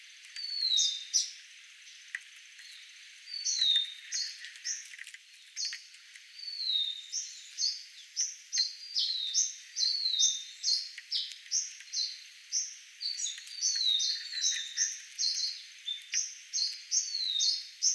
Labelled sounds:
Spot-throat (Modulatrix stictigula)
- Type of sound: call
- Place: Vikongwa camp and general area, Ndundulu, Udzungwa Mts, Tanzania
- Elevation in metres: 1370
- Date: 2018-11-02 10:45
- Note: Volume increase and high pass filter applied using Audacity. Calls - contact - btw 2 or 3 birds